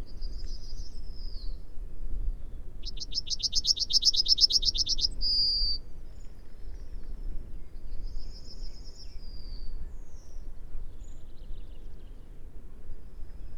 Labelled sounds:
Yellowhammer (Emberiza citrinella)
- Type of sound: song